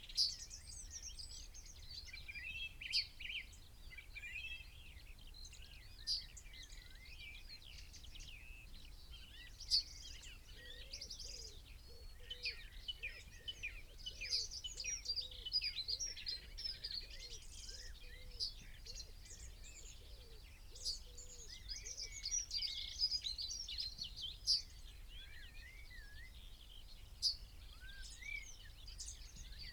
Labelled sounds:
Song Thrush (Turdus philomelos)
- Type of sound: song